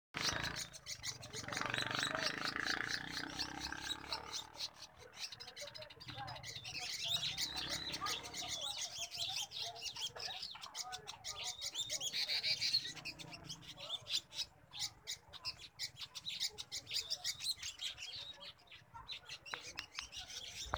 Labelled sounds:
Village Weaver (Ploceus cucullatus)
- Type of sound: call, song
- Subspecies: nigriceps
- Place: Tarakea, Rombo, Kilimanjaro Region, Tanzania
- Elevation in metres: 1600
- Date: 2018-11-19 18:37